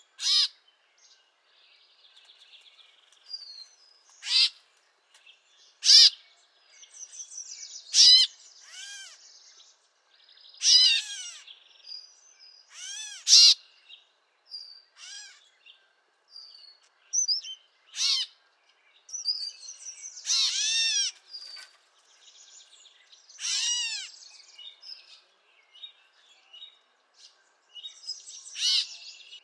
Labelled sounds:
Grey Catbird (Dumetella carolinensis)
- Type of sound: alarm call
- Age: adult
- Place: Tawas Point State Park (near East Tawas), Iosco County, Michigan, United States
- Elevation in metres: 180
- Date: 2023-05-18 08:46
- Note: two birds protesting the presence of a Blue Jay inside a thicket